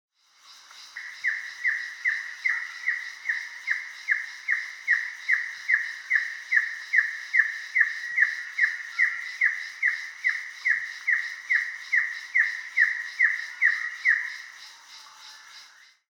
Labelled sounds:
Malayan Partridge (Arborophila campbelli)
- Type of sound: song
- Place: Bishop trail. Fraser's Hill (Bukit Fraser), Pahang, Malaysia
- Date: 2014-05-26 07:00